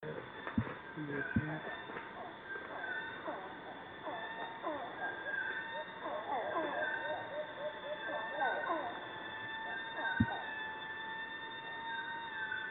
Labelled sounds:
Rufous Hornbill (Buceros hydrocorax)
- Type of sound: call
- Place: PICOP, Bislig, Mindanao, Philippines
- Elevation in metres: 160
- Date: 2016-05-29 12:30